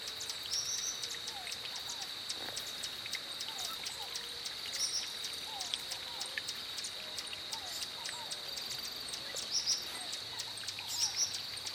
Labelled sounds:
Violaceous Euphonia (Euphonia violacea)
- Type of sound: alarm call
- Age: adult
- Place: Caturaí-Goiás Rio dos peixes, Brazil
- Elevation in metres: 700
- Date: 2023-05-07 7:49
- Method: in the hand